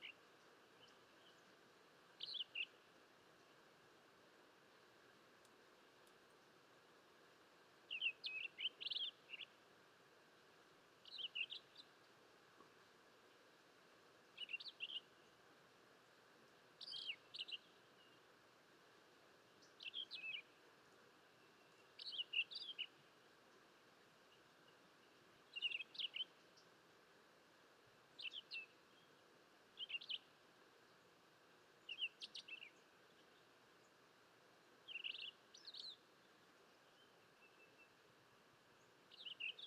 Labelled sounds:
Townsend's Solitaire (Myadestes townsendi)